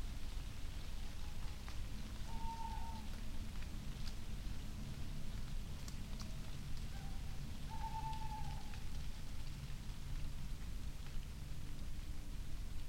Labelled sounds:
Tawny Owl (Strix aluco)
- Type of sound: call